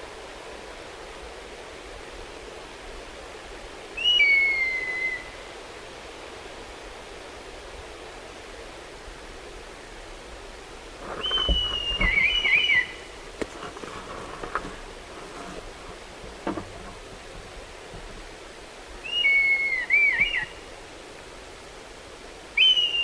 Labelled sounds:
Red Kite (Milvus milvus)
- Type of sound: call